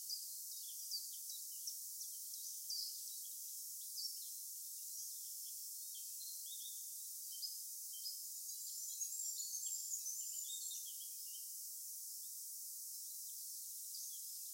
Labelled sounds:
Goldcrest (Regulus regulus)
- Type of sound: song